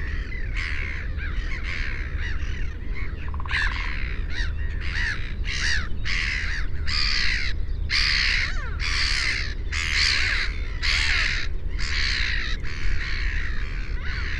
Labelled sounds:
Black-headed Gull (Chroicocephalus ridibundus)